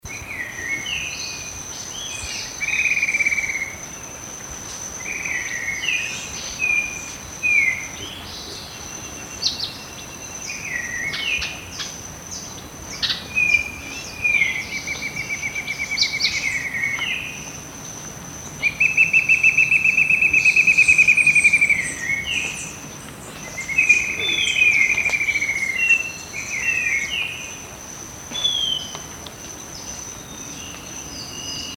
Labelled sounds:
Spot-crowned Antvireo (Dysithamnus puncticeps)
- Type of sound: call, duet
- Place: Esmeraldas: Canandé, Ecuador
- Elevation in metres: 350
- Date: 2005-10-18 06:10